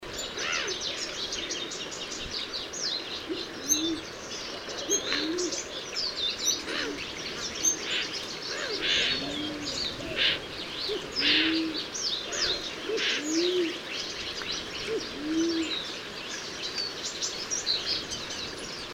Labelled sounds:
Band-tailed Pigeon (Patagioenas fasciata)
- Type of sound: call, song
- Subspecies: fasciata
- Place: Portal, Arizona, United States
- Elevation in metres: 1400
- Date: 2015-05-03 12:43
- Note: some very aggressive growl calls bordering on squawks